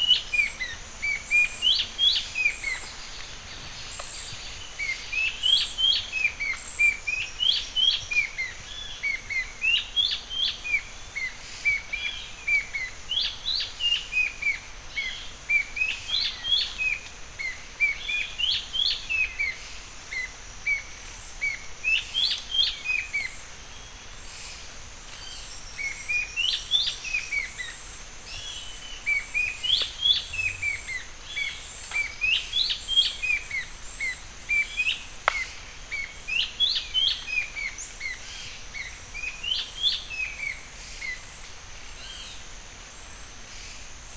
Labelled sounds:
Amazonian Streaked Antwren (Myrmotherula multostriata)
- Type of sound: song